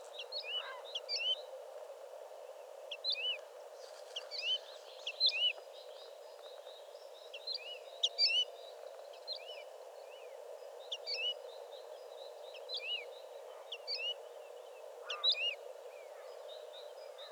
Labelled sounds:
Woodlark (Lullula arborea)
- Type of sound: flight call